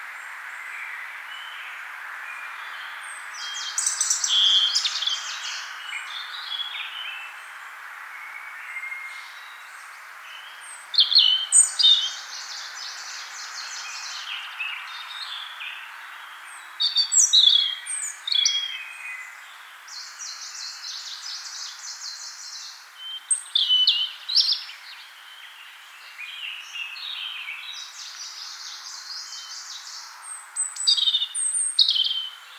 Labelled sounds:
European Robin (Erithacus rubecula)
- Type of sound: song